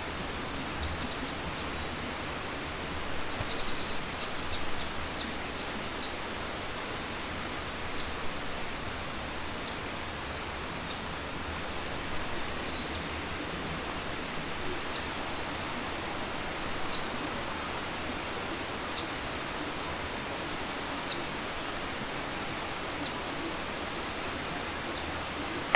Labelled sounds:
Tablas Fantail (Rhipidura sauli)
- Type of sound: masl call